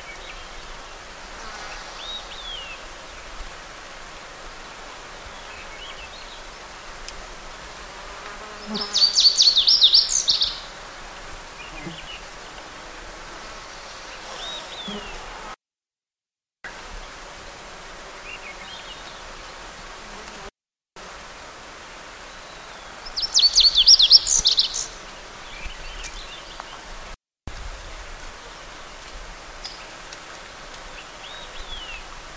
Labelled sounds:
Lazuli Bunting (Passerina amoena)
- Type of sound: song